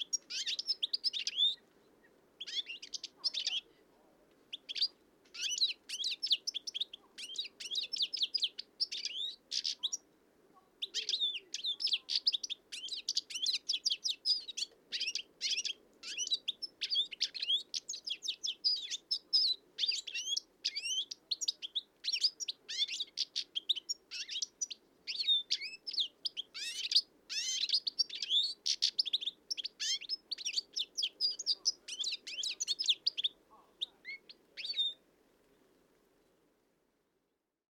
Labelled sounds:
European Goldfinch (Carduelis carduelis)